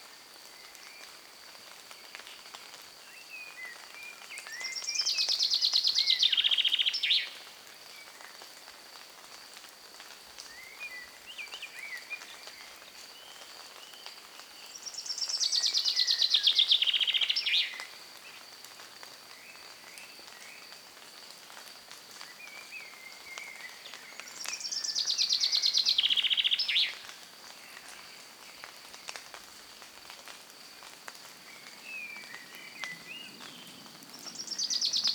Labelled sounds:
Common Chaffinch (Fringilla coelebs)
- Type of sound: song